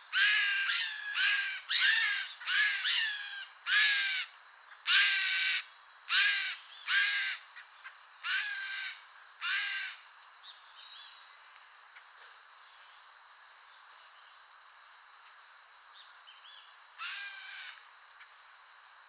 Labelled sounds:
Brown Jay (Psilorhinus morio)
- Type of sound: call